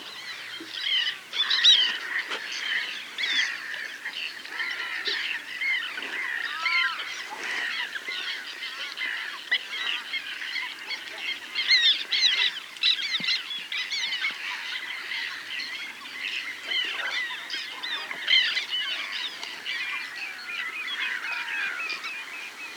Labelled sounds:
Black Tern (Chlidonias niger)
- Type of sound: call, flight call
- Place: Saint-Joachim, Loire-Atlantique, Pays de la Loire, France
- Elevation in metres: 0
- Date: 2019-06-09 00:00